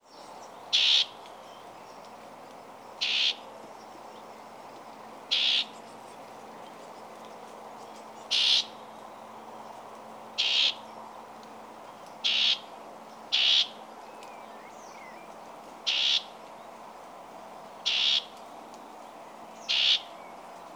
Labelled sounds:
Common Whitethroat (Curruca communis)
- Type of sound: alarm call
- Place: Ekmans, Umeå, Västerbottens län, Sweden
- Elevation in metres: 10
- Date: 2017-07-04 09:00